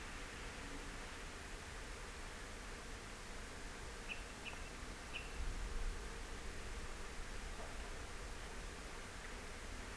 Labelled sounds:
Water Rail (Rallus aquaticus)
- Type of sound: nocturnal flight call
- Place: Minnertsga, Waadhoeke, Friesland, Netherlands
- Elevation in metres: 0
- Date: 2022-06-29 00:30